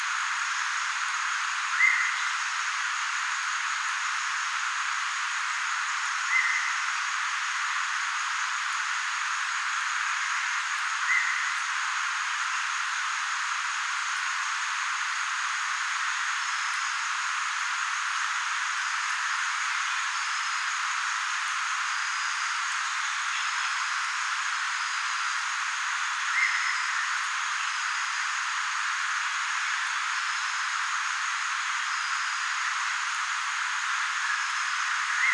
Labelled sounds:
Green-headed Oriole (Oriolus chlorocephalus)
- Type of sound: call
- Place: Mafuta_camp_site_forest_edge_near_Mafuta_village_South_Ukingu_(aka_Nguru)_Tanzania, Tanzania
- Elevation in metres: 603
- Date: 2021-08-15 14:55